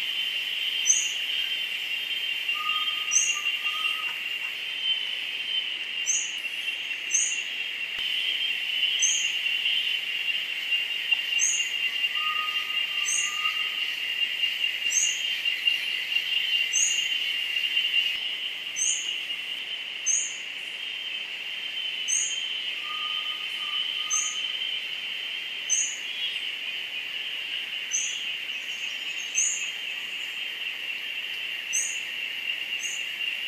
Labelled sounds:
Flame-crested Tanager (Loriotus cristatus)
- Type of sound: call
- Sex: male
- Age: adult
- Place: Taquaral de Goiás, Taquaral de Goiás, Goiás, Brazil
- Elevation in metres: 750
- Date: 2021-10-21 9:55